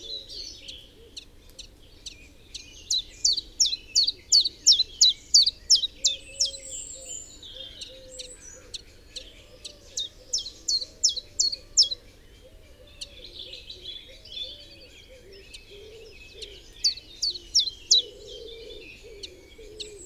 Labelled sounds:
Common Chiffchaff (Phylloscopus collybita)
- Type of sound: song